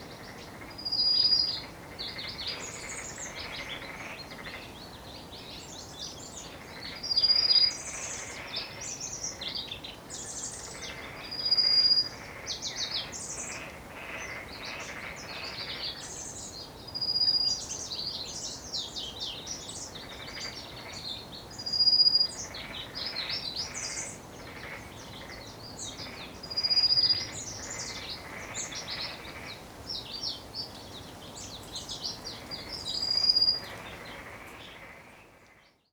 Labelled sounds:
Rufous-faced Warbler (Abroscopus albogularis)
- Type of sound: song